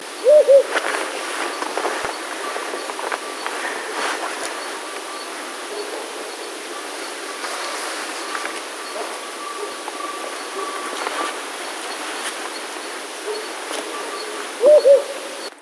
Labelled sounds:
Himalayan Owl (Strix nivicolum)
- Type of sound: song
- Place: Poon Hill, Ghorepani, Western Region, Nepal
- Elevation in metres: 3200
- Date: 2016-04-26 19:00